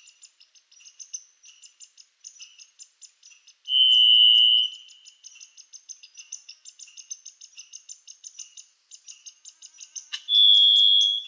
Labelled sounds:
Varied Thrush (Ixoreus naevius)
- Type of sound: song